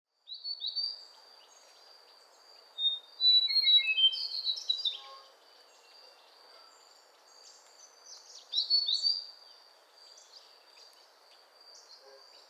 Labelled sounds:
Lesser Shortwing (Brachypteryx leucophris)
- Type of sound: song
- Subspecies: nipalensis
- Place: Wu Wei Temple, Dali, Yunnan, China
- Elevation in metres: 2300
- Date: 2021-07-18 07:30